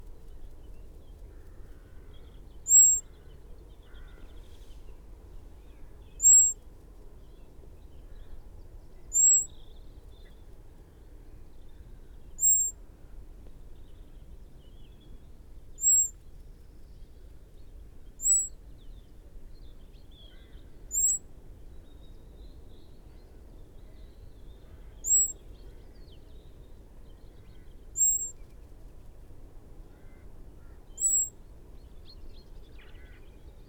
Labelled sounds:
Common Blackbird (Turdus merula)
- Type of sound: call
- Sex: male
- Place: Ryedale District (near Helperthorpe), North Yorkshire, England, United Kingdom
- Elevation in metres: 80
- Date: 2016-01-24 08:10
- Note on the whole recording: Blackbird call ... not filtered ... parabolic ... male ... high pitched call